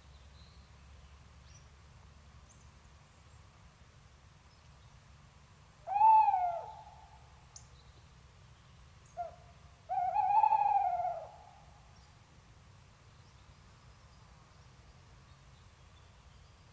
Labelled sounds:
Tawny Owl (Strix aluco)
- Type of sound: song